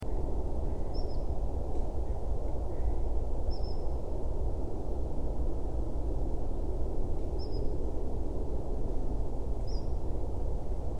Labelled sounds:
Common Sandpiper (Actitis hypoleucos)
- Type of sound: flight call
- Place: Bagmere Nature Reserve, Cheshire, United Kingdom
- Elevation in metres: 70
- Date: 2018-03-20 23:30
- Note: In flight at 23.22pm